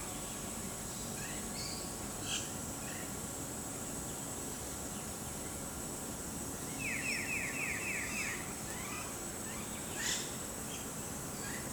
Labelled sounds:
Common Myna (Acridotheres tristis)